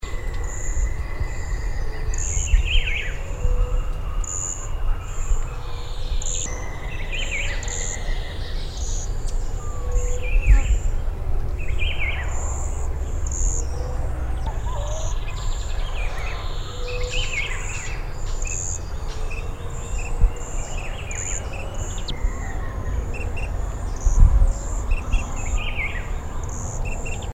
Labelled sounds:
Rufous-browed Peppershrike (Cyclarhis gujanensis)
- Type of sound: song
- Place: Parque Nacional Natural Macuira, Colombia
- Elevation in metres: 500
- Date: 2005-07-05 08:00